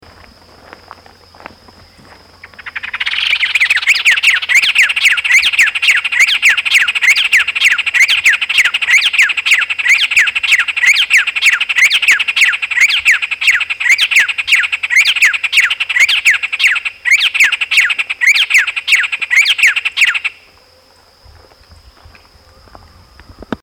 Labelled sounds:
White-rumped Tanager (Cypsnagra hirundinacea)
- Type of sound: song
- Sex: female, male
- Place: Pampa de San Lorenzo, Riberalta, Beni, Bolivia
- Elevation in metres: 160
- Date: 2018-07-23 07:00